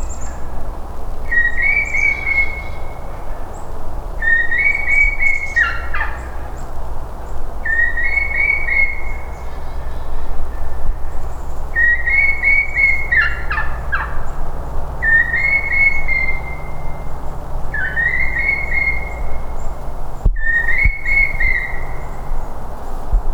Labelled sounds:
Wild Turkey (Meleagris gallopavo)